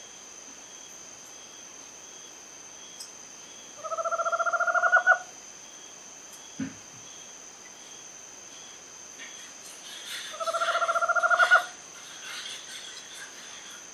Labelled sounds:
Tropical Screech Owl (Megascops choliba)
- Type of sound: song